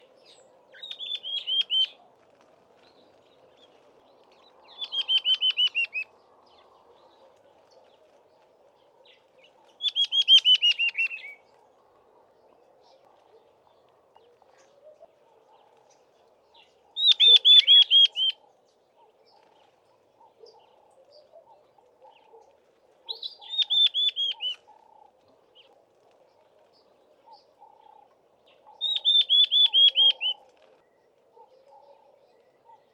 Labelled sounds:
Spectacled Weaver (Ploceus ocularis)
- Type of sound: song
- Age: adult
- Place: 12 Willeton Road (near Makhanda), Western District, Eastern Cape, South Africa
- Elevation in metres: 600
- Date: 2021-06-24 10:00
- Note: Bird heard calling from a thick bush in a suburban garden in winter. Only bird calls have been edited out of this soundclip